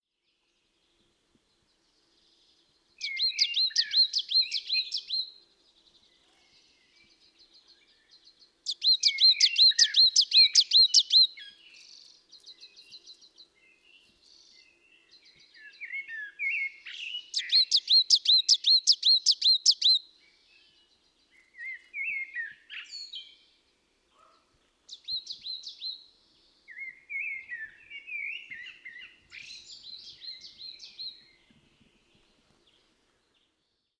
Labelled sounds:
Coal Tit (Periparus ater)
- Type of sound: song
- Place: Holm, Sømna, Nordland, Norway
- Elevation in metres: 20
- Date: 2021-06-05 20:35